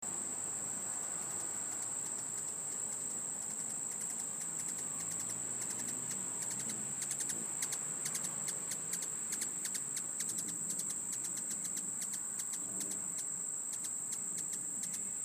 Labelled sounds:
Ruby-throated Hummingbird (Archilochus colubris)
- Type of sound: call
- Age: juvenile
- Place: Yorktown (near Yorktown Heights), Westchester County, New York, United States
- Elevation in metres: 130
- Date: 2014-08-31 15:30
- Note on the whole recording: Territoriality between two juvenile birds near to a nectar feeder. The buzz of the bird's wings may also be heard in this recording. The birds would hover, call and them chase other birds away. Black-capped Chickadee, Tufted Tit, Cardinal and Housefinch have all been subject to pursuit